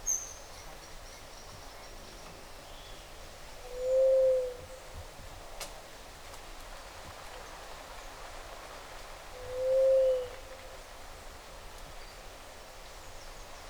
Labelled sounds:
Grey-fronted Dove (Leptotila rufaxilla)
- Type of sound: song
- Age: adult
- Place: Lagoa dos Gatos, Pernambuco, Brazil
- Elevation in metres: 550
- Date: 2023-11-21 16:05